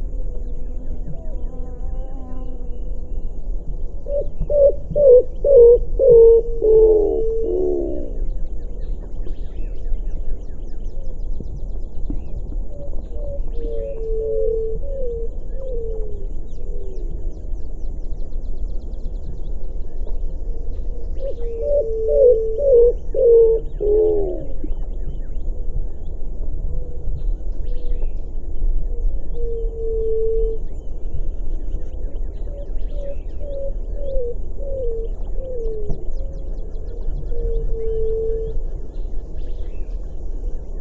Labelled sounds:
Greater Roadrunner (Geococcyx californianus)
- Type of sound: song